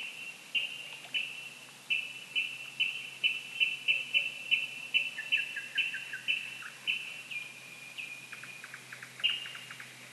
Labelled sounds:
Water Rail (Rallus aquaticus)
- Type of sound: song